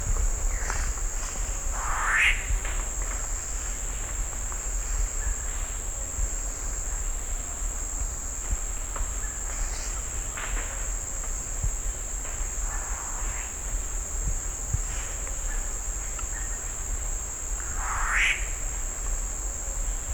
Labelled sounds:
Purple-throated Fruitcrow (Querula purpurata)
- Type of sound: call
- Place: San Miguel de Betania, north of Las Claritas, Bolivar, Venezuela
- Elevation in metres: 170
- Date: 1994-07-12